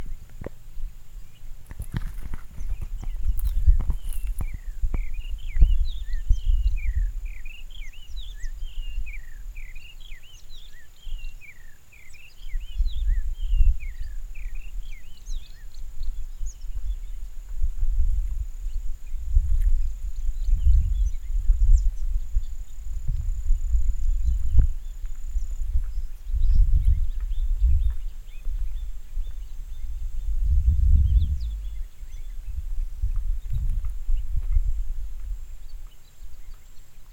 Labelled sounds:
Sooty Chat (Myrmecocichla nigra)
- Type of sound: call, song
- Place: Mabamba Swamp, Uganda
- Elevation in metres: 1100
- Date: 2023-06-25 08:30